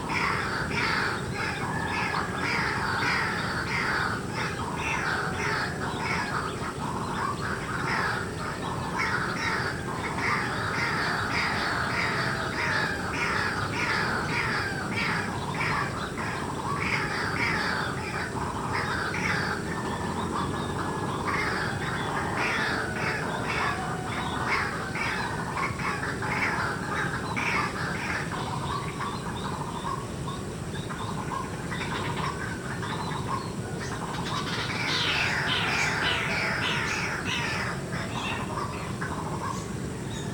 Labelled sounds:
White-breasted Waterhen (Amaurornis phoenicurus)
- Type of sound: song